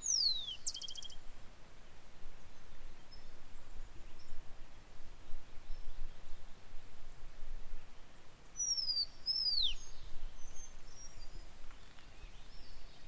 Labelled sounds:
Rufous-collared Sparrow (Zonotrichia capensis)
- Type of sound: song